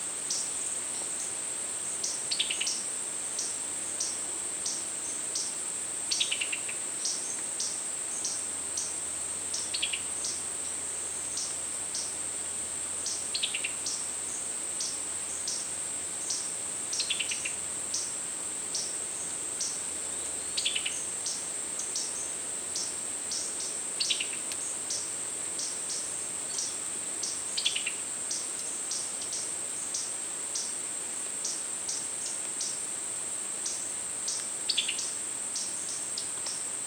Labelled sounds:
Summer Tanager (Piranga rubra)
- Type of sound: call